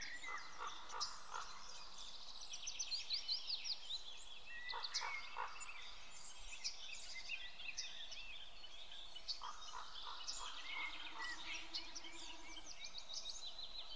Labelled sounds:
Northern Raven (Corvus corax)